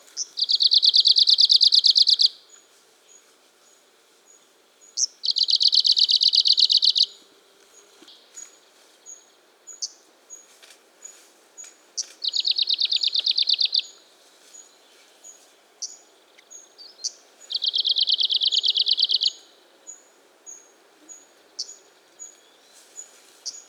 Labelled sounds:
Arctic Warbler (Phylloscopus borealis)
- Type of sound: call, song
- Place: Kabansk, Kabansky District, Buryatiya Republits, Russian Federation
- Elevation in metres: 460
- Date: 2019-06-21 05:00